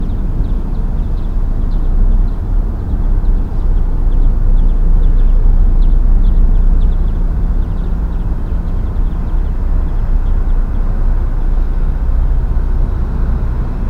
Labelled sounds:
European Greenfinch (Chloris chloris)
- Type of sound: flight call
- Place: Kortrijk, West-Vlaanderen, Vlaanderen, Belgium
- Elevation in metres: 20
- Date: 2019-08-09 05:30
- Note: Group of Greenfinch, including juveniles, flying over garden